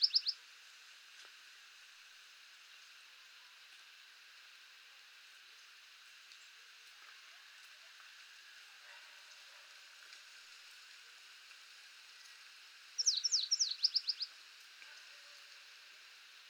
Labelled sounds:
Yellow-eyed Junco (Junco phaeonotus)
- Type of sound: song